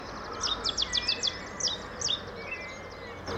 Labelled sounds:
Cetti's Warbler (Cettia cetti)
- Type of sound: song
- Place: Moses Road, Cork, County Cork, Ireland
- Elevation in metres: 0
- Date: 2022-03-27 06:30
- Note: sp-p1 dodotronic. bird singing for a few days